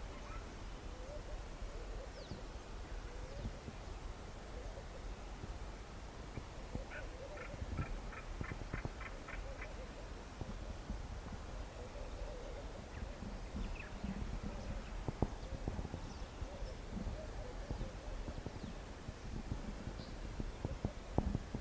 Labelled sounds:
Northern Black Korhaan (Afrotis afraoides)
- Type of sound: call